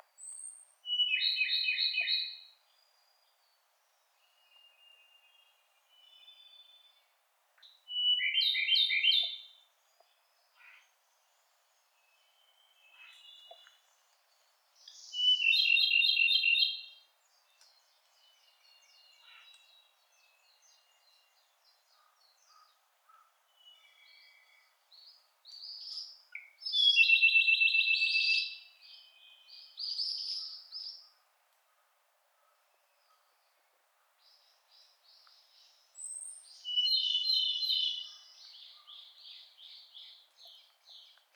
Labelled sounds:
Ryukyu Robin (Larvivora komadori)
- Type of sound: song
- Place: Amami, Kagoshima, Japan
- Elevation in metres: 320
- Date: 2023-04-27 12:30